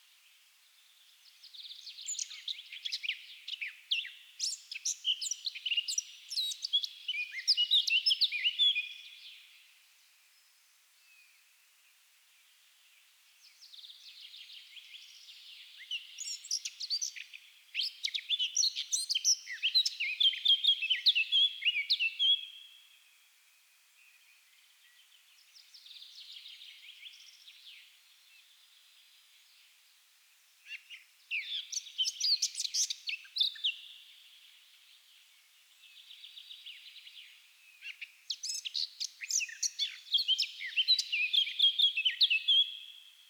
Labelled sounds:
Eurasian Blackcap (Sylvia atricapilla)
- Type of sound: song